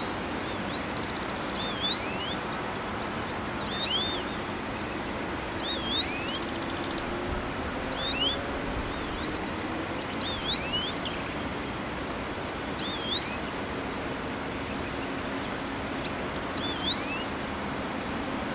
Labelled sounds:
American Goldfinch (Spinus tristis)
- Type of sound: song